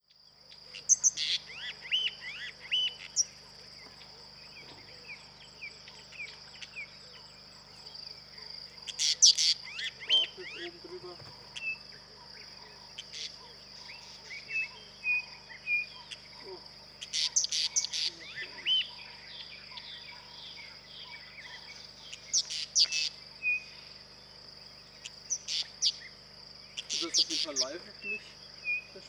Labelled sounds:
Southern Black Tit (Melaniparus niger)
- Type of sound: call, song
- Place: Nselweni Bush Camp, Hluhluwe-iMfolozi Park, South Africa
- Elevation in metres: 90
- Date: 2017-03-09 06:02
- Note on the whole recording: Hluhluwe-iMfolozi-Park Nselweni Bush Camp